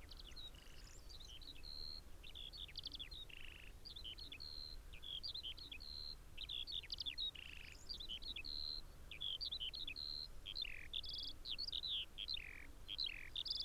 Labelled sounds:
Eurasian Skylark (Alauda arvensis)
- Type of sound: song